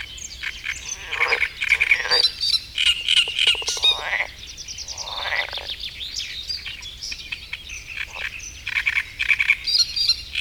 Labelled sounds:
Marsh Frog (Pelophylax ridibundus)
- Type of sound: advertisement call